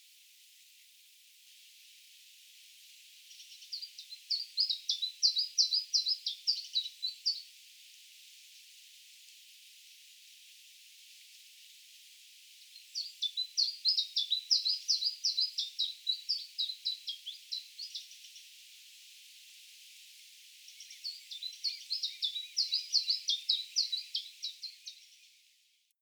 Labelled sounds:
Common Chiffchaff (Phylloscopus collybita)
- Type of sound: song